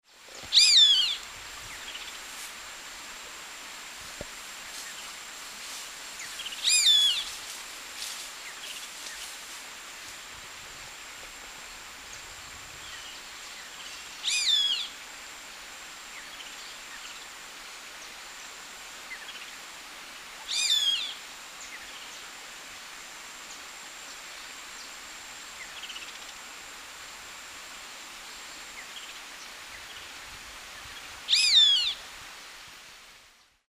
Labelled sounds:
Roadside Hawk (Rupornis magnirostris)
- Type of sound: call
- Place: Caiapônia, Goiás, Brazil
- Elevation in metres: 750
- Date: 2015-01-29 17:00